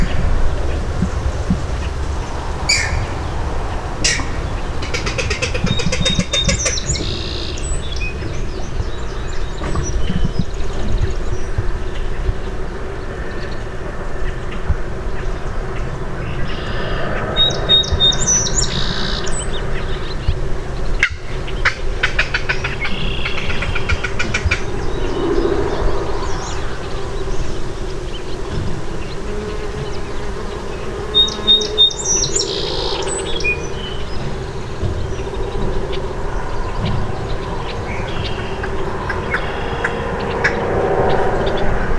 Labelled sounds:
Green Heron (Butorides virescens)
- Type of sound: alarm call, call, song
- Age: adult, juvenile
- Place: Cedarville Township (near Stephenson), Menominee County, Michigan, United States
- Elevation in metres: 180
- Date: 2022-07-10 06:30
- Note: Unmodified recording. Adult bird in tree overlooking marsh, where juvenile was hidden at first. As I approached on the path, adult gave Khow call and then alarm call, at which the juvenile flew clumsily out of the cattails and landed a short distance away. Adult plumage appeared to be in good condition, and juvenile was almost as large as the adult also with similar plumage and a noticeable crest. I don't know whether it was the adult or the juvenile or both who made the Kek series calls. The adult flew as I walked under the branch where it had been perched. I saw two Green Herons flying at different times in the vicinity, possibly the same one twice